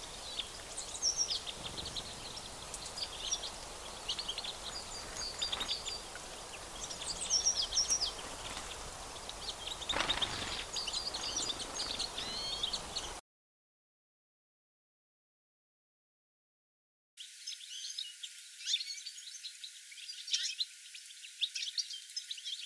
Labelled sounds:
European Goldfinch (Carduelis carduelis)